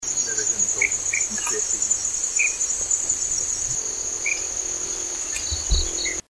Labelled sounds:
Rainbow Bee-eater (Merops ornatus)
- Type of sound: call
- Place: Sumba - forest patch km 51, Indonesia
- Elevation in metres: 650
- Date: 2015-06-16 09:00